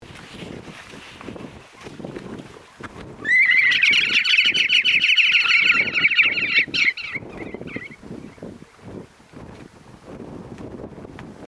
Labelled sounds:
Rufous-bellied Seedsnipe (Attagis gayi)
- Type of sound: call
- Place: Laguna BAX31, Meseta Lago Buenos Aires, Santa Cruz, Argentina
- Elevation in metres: 1400
- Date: 2018-01-18 13:30
- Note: Calls of a small flock of 5 birds upon flushing from ground, initially at about 30ft and flying away